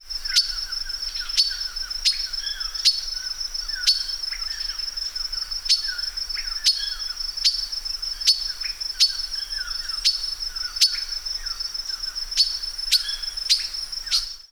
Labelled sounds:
Silver-beaked Tanager (Ramphocelus carbo)
- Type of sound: call
- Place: Wild Sumaco Lodge, Cantón Archidona, Napo, Ecuador
- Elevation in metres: 1500
- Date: 2024-03-05 18:05